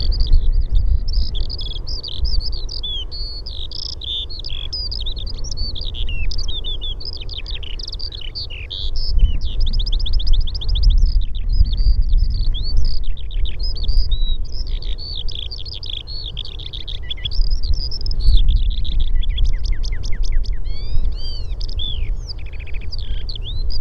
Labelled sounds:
Eurasian Skylark (Alauda arvensis)
- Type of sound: song